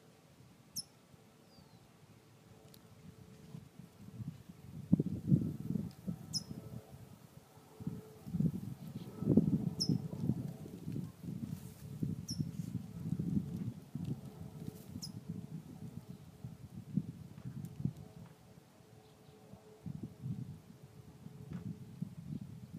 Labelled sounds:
California Towhee (Melozone crissalis)
- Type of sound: call